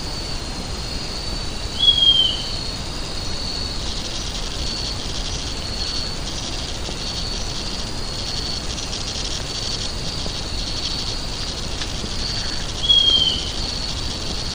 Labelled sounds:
Scallop-breasted Antpitta (Grallaricula loricata)
- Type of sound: song